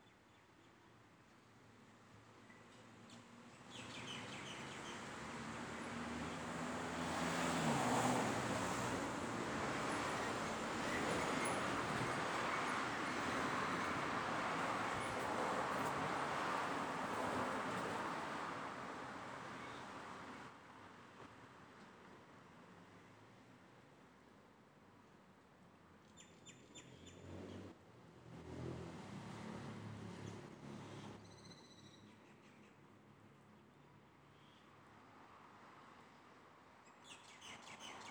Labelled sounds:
Common Myna (Acridotheres tristis)
- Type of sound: song